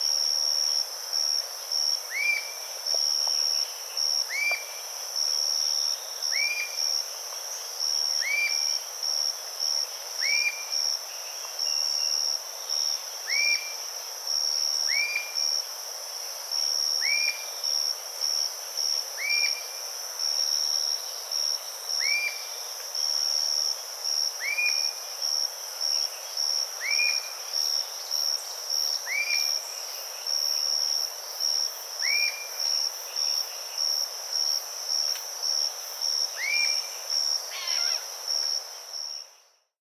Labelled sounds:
Coppery-chested Jacamar (Galbula pastazae)
- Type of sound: call